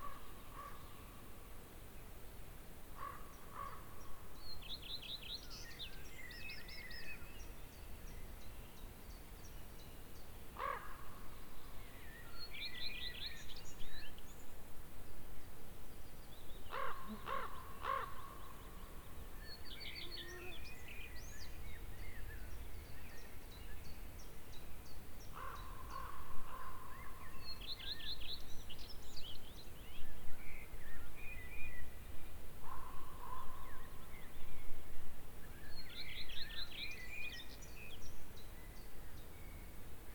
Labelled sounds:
Common Redstart (Phoenicurus phoenicurus)
- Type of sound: song